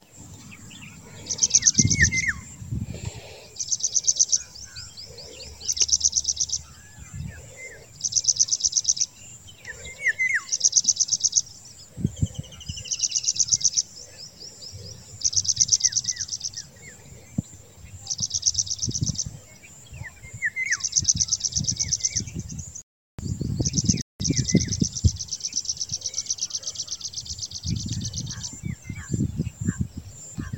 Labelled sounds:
Paddyfield Pipit (Anthus rufulus)
- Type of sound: call, song
- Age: adult
- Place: Mambakkam, Kanchipuram, Tamil Nadu, India
- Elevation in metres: 20
- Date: 2021-03-28 07:30